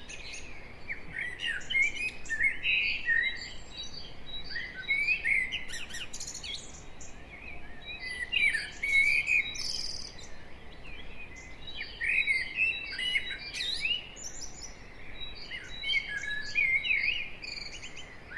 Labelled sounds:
Common Blackbird (Turdus merula)
- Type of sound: song